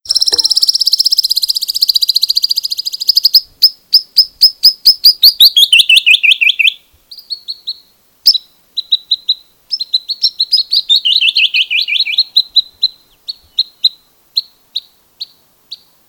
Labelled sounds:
Western Rock Nuthatch (Sitta neumayer)
- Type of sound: alarm call, call, song
- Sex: male
- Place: Yahyalı, Kayseri, Turkey
- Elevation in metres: 1300
- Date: 2017-06-26 18:30